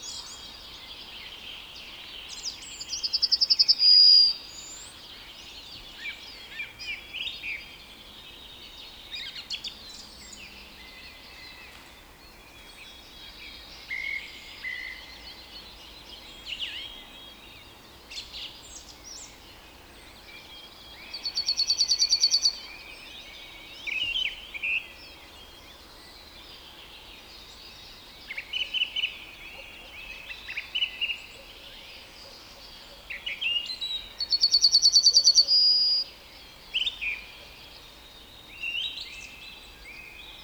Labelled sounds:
Yellowhammer (Emberiza citrinella)
- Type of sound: song